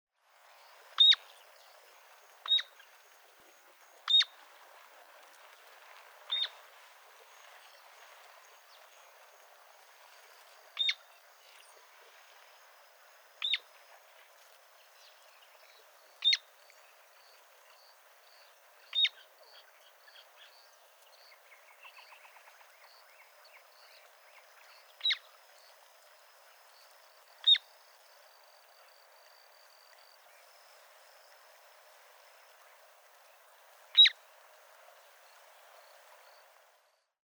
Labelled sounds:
Semipalmated Plover (Charadrius semipalmatus)
- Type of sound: call
- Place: Biolab Road, Canaveral National Seashore, Brevard County, Florida, United States
- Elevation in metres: 0
- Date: 2013-09-15 07:36